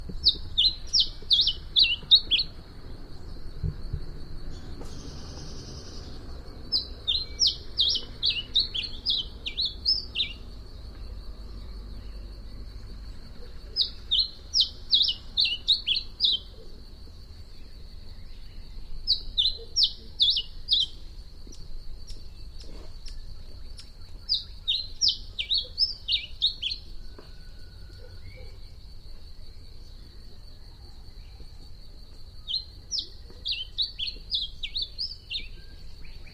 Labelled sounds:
Orange-breasted Bunting (Passerina leclancherii)
- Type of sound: song
- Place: Zona arqueológica de Xochicalco, Morelos, Mexico
- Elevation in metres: 1300
- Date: 2016-07-03 08:00
- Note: WILDTRONICS MONO AMPLIFIED TASCAM DR05 Id 95% doubt with Varied Bunting but this one is slower, like OBBU